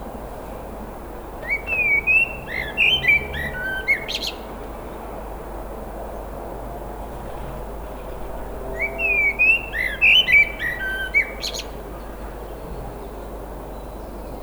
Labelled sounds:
Common Blackbird (Turdus merula)
- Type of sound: song